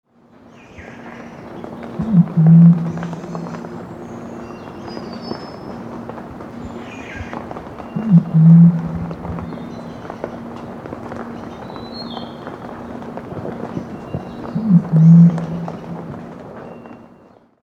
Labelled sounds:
White-bellied Imperial Pigeon (Ducula forsteni)
- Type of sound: call
- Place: Lore Lindu National Park, Sulawesi, Indonesia
- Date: 1999-09-14